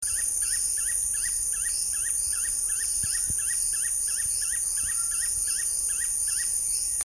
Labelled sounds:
Spotted Puffbird (Bucco tamatia)
- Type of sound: song
- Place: São Bento do Tocantins, Tocantins, Brazil
- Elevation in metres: 170
- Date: 2008-11-16 16:30